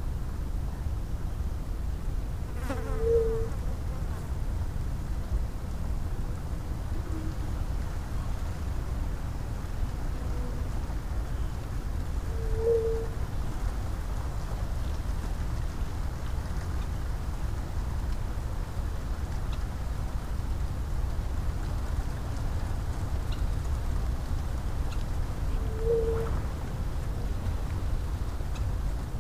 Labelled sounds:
White-tipped Dove (Leptotila verreauxi)
- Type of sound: song